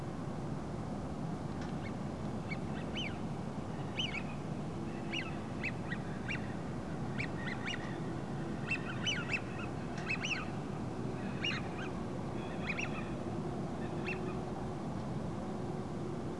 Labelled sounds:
Eurasian Wigeon (Mareca penelope)
- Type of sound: nocturnal flight call
- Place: Marki, powiat wołomiński, mazowieckie, Poland
- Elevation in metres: 80
- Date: 2024-03-14 01:00